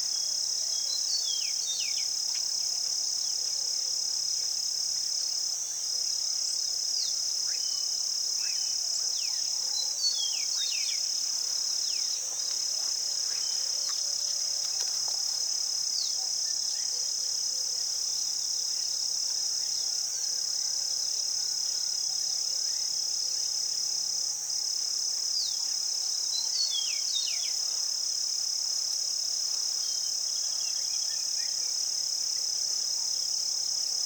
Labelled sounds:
Eastern Meadowlark (Sturnella magna)
- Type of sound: song